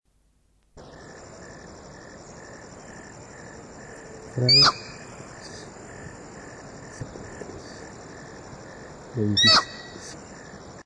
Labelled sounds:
Giant Wood Rail (Aramides ypecaha)
- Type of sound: call
- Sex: female, male
- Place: Parque P. Iberá, Mercedes Department, Corrientes, Argentina
- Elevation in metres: 70
- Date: 1999-07-27 07:30
- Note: Two calls from one individual of unknown sex, slowly walking at the edge of a marsh